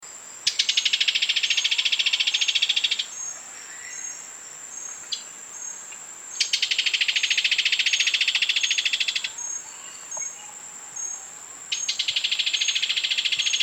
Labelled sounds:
Trilling Gnatwren (Ramphocaenus melanurus)
- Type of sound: call
- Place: Pipeline Road, Soberania NP, Panama
- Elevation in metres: 50
- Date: 2016-12-22